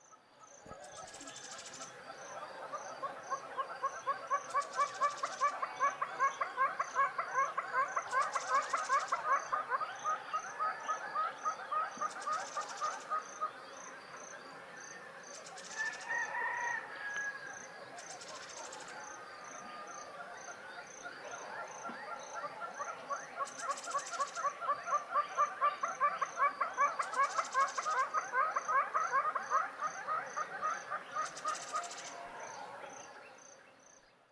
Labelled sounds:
Western Red-billed Hornbill (Tockus kempi)
- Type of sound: song
- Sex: female, male
- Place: Campement Kangaba, Koulikoro, Mali
- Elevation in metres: 400
- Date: 2016-01-10 07:00
- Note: Pair singing shortly after dawn; assumed to be kempi in this location, rather than erythrorhynchus (Northern Red-billed)